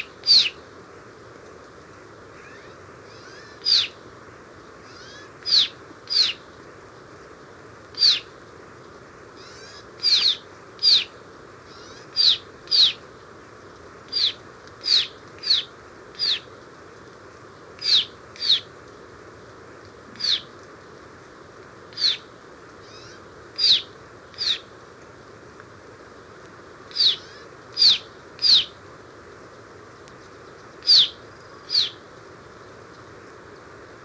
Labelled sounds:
Turquoise Jay (Cyanolyca turcosa)
- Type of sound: call